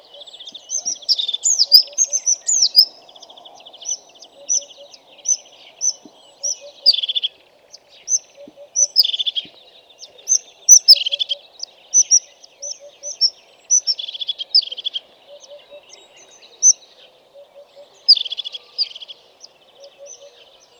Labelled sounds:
European Crested Tit (Lophophanes cristatus)
- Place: El Condado (near Navahermosa), Huelva, Andalucía, Spain
- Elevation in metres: 220
- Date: 2023-04-09 08:26
- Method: in the hand